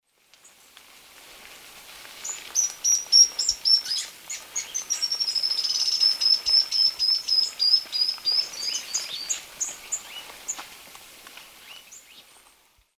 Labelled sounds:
Line-cheeked Spinetail (Cranioleuca antisiensis)
- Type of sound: call, chattering calls
- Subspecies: antisiensis
- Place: Loja: Bosque de Hanne, 2 km WSW Utuana, Ecuador
- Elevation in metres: 2500